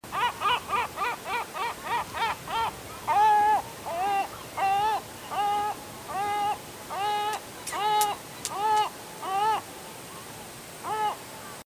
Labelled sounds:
Yellow-legged Gull (Larus michahellis)
- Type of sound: flight call
- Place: Brac, Postira env., Croatia
- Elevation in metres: 140
- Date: 2019-06-20 18:44